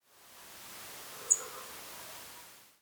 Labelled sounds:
Song Thrush (Turdus philomelos)
- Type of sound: nocturnal flight call
- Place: Urbanização Mato Santo Espírito, Tavira, Faro, Portugal
- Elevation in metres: 30
- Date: 2021-10-22 04:38
- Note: Recorder: Zoom H1n Windscreen: Zoom WSU-1 Editing: Audacity (High-pass filter 3250Hz/6dB, sound normalized to -3dB)